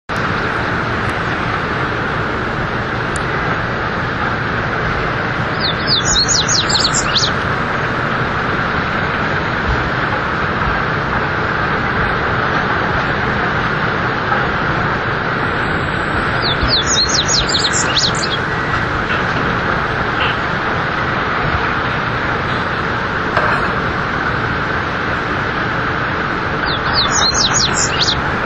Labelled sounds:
Yellow-bellied Seedeater (Sporophila nigricollis)
- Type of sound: call
- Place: Dagua, Valle Del Cauca, Colombia
- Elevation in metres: 1600
- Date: 2014-05-21 07:00